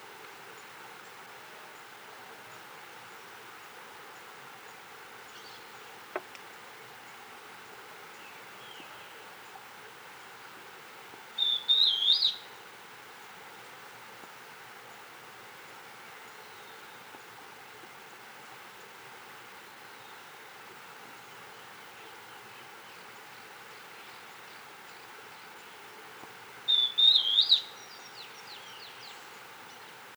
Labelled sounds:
Stripe-backed Antbird (Myrmorchilus strigilatus)
- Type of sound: song